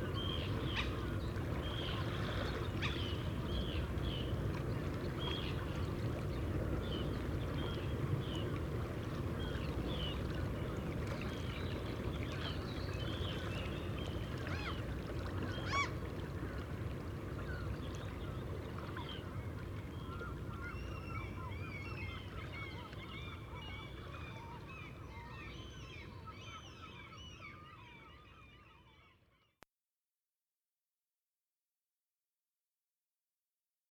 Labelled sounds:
Arctic Tern (Sterna paradisaea)
- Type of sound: song